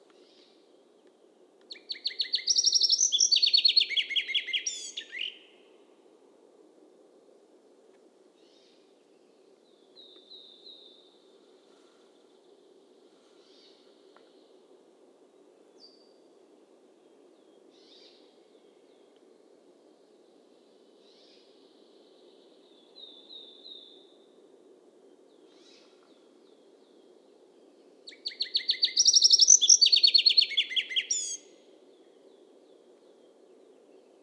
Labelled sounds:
Taiga Flycatcher (Ficedula albicilla)
- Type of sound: song
- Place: Slyudyansky District, Irkutskaya oblast, Russian Federation
- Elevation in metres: 500
- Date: 2019-06-27 05:00